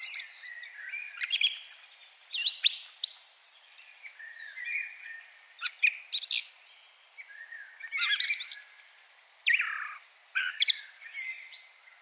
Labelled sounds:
Song Thrush (Turdus philomelos)